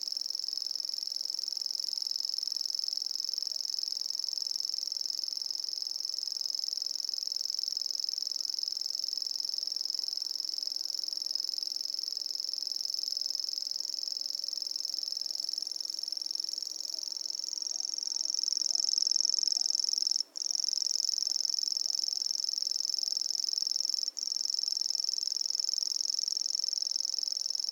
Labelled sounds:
Common Grasshopper Warbler (Locustella naevia)
- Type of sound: song